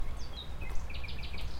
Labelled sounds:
Common Nightingale (Luscinia megarhynchos)
- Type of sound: call, subsong
- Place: Baix Camp (near Cambrils), Tarragona, Catalunya, Spain
- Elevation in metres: 0
- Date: 2020-06-13 11:30